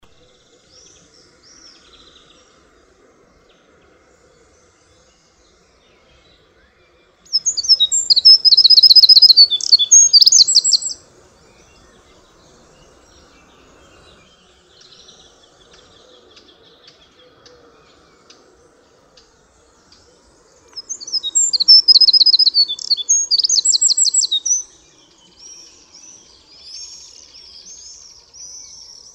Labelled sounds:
Eurasian Wren (Troglodytes troglodytes)
- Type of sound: Song
- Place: Parco dell'Oglio presso Palazzolo sull'Oglio (BS), Italy
- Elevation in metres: 163
- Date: 2012-04-26 08:31